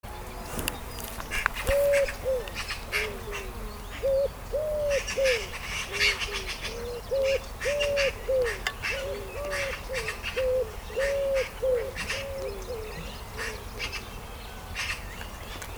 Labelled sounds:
Common Wood Pigeon (Columba palumbus)
- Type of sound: song
- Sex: male
- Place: Temirlan, Ordabasy District, South Kazakhstan, Kazakhstan
- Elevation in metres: 280
- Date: 2014-05-15 06:30